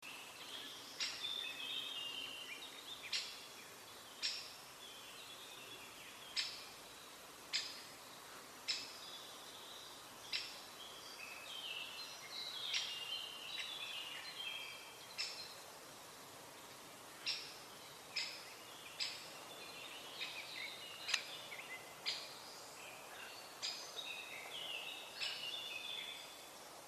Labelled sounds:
Great Spotted Woodpecker (Dendrocopos major)
- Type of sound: call
- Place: Heiligenberg (Heidelberg), Karlsruhe, Baden-Württemberg, Germany
- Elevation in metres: 440
- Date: 2019-07-08 06:23